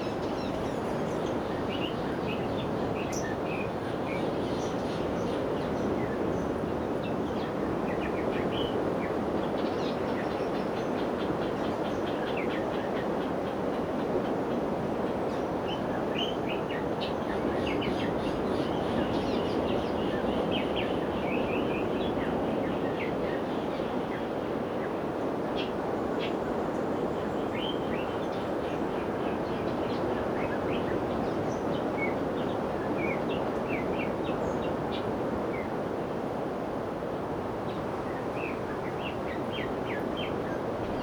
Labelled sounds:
Seychelles Warbler (Acrocephalus sechellensis)